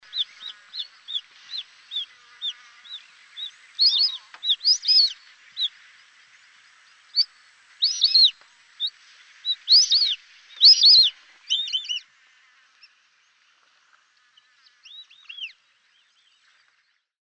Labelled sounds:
White-faced Whistling Duck (Dendrocygna viduata)
- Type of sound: call
- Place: Mahango Game reserve, Namibia
- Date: 2016-11-18 7:00